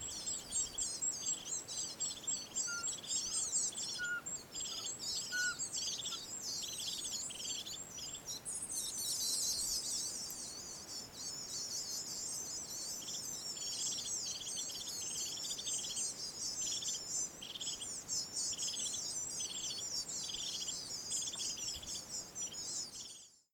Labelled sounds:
Eurasian Pygmy Owl (Glaucidium passerinum)
- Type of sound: song